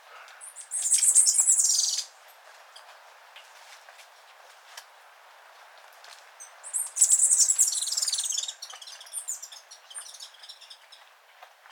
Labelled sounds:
Common Bush Tanager (Chlorospingus flavopectus)
- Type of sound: song
- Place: Monteverde Cloudforest Reserve, Puntarenas, Costa Rica
- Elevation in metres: 1700
- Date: 2022-04-21 11:00